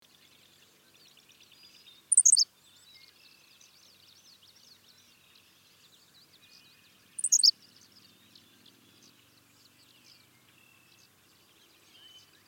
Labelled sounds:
Henslow's Sparrow (Centronyx henslowii)
- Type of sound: song
- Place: Murphy-Hanrehan Park Reserve, Dakota, Minnesota, United States
- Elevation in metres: 300
- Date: 2013-06-08 08:05